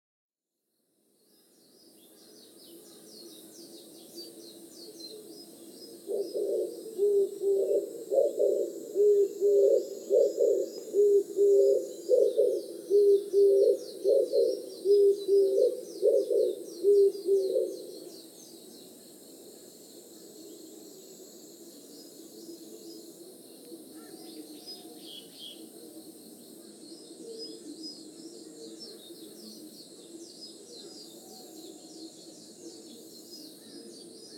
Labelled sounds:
Oriental Turtle Dove (Streptopelia orientalis)
- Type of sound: song
- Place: Banna Park, Ishigaki-jima, Japan
- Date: 2015-05-27 5:30